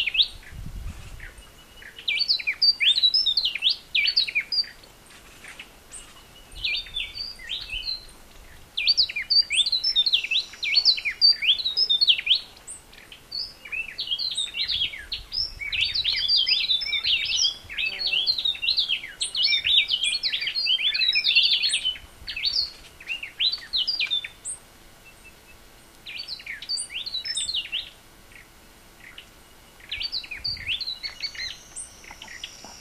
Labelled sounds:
Hermit Wood Wren (Henicorhina anachoreta)
- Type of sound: song with second bird scolding